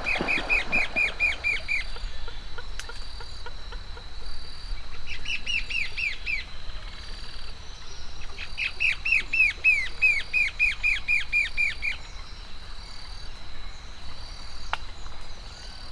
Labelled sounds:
Silvery-flanked Antwren (Myrmotherula luctuosa)